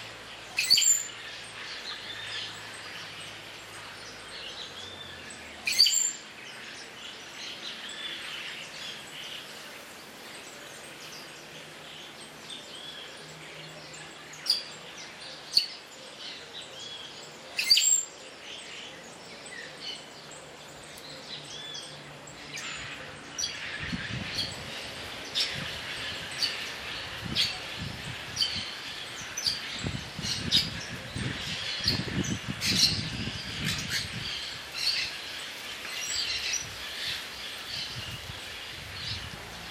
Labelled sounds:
Screaming Cowbird (Molothrus rufoaxillaris)
- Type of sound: call